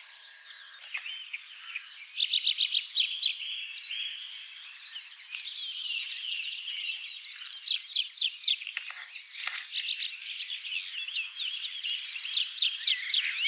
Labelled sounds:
Tree Pipit (Anthus trivialis)
- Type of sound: song